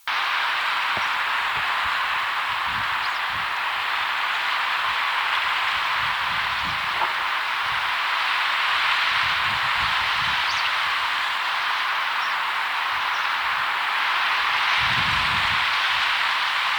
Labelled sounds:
Greenish Warbler (Phylloscopus trochiloides)
- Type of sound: call, subsong
- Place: Katwijk aan Zee, Katwijk, Zuid-Holland, Netherlands
- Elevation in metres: 10
- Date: 1995-09-04
- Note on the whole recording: Low-frequency filtered because of heavy wind noise. Vagrant present near well-known migration watchpoint